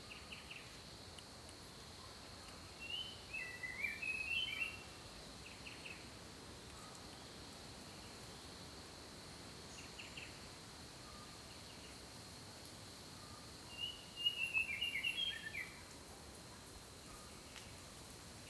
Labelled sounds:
Pale Blue Flycatcher (Cyornis unicolor)
- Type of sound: song